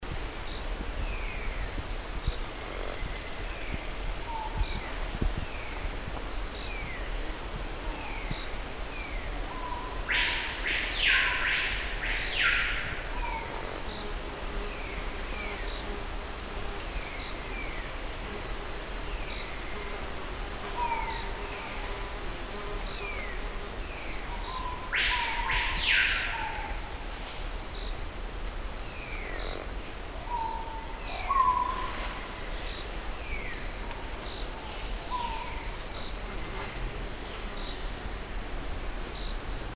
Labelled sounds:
Rufous-necked Puffbird (Malacoptila rufa)
- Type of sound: song
- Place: Parauapebas, Para, Brazil
- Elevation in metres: 650
- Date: 2012-04-10 08:30